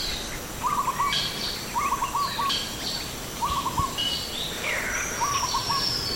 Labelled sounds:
Zebra Dove (Geopelia striata)
- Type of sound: call
- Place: Kuala Selangor, Selangor, Malaysia
- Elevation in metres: 20
- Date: 2014-07-24 09:30